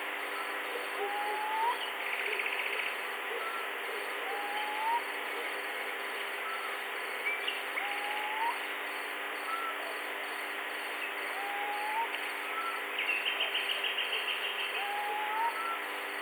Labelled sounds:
Tawny Owl (Strix aluco)
- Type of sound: song